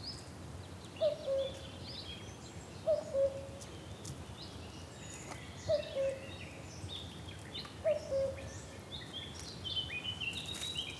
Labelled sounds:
Common Cuckoo (Cuculus canorus)